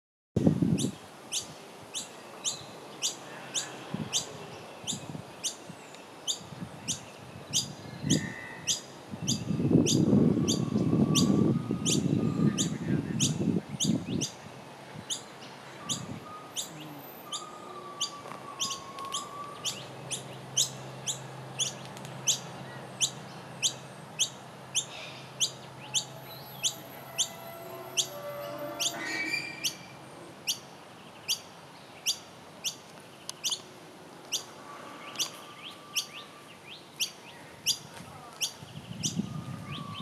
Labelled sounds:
Noisy Miner (Manorina melanocephala)
- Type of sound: begging call
- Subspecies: melanocephala
- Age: juvenile
- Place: Luke Park (near Jerilderie), Murrumbidgee Council, New South Wales, Australia
- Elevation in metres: 110
- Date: 2022-03-03 16:17